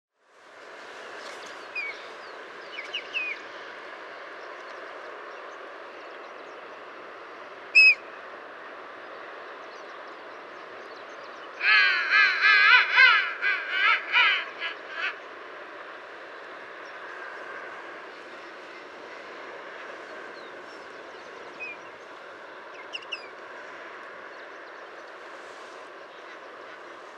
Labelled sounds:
King Penguin (Aptenodytes patagonicus)
- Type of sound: call
- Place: Bahía Inutil, XII Región, Chile
- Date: 2018-12-11 17:30
- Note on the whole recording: With melodious whistles of juveniles